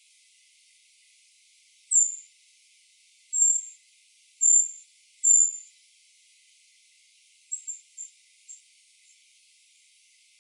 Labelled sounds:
Eurasian Treecreeper (Certhia familiaris)
- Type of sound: call